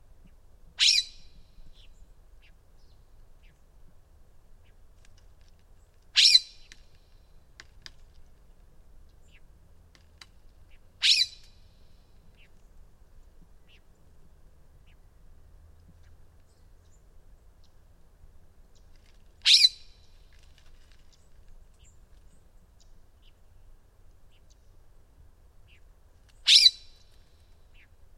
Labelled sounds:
Woodhouse's Scrub Jay (Aphelocoma woodhouseii)
- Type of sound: call
- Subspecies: sumichrasti
- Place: San Augustin Etla, camino al bosque, Mexico
- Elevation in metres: 1900
- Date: 2017-01-01 08:00
- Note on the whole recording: wildtronics mono amplified DR05 equipment handled